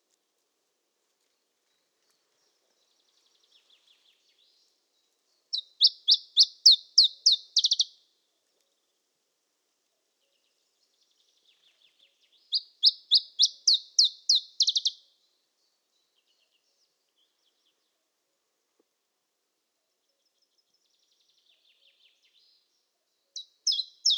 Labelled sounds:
Iberian Chiffchaff (Phylloscopus ibericus)
- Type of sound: song